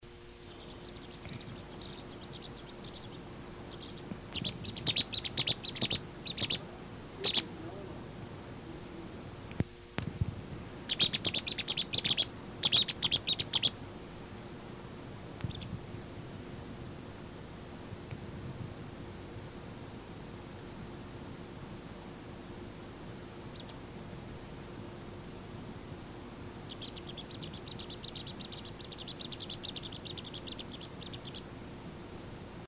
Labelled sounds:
D'Orbigny's Chat-Tyrant (Ochthoeca oenanthoides)
- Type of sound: call
- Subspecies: polionota
- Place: Ancash: Quebrada Pucavado, e-slope Cordillera Blanca, Peru
- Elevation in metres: 4350
- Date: 1987-02-16
- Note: Ref. tape 1B 94-95, 112-115